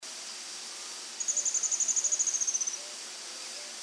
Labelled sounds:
White-wedged Piculet (Picumnus albosquamatus)
- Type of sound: song
- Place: Rio Araguaia, Parque Estadual do Cantão, Pium, Tocantins, Brazil
- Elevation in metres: 160
- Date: 1999-08-29 6:26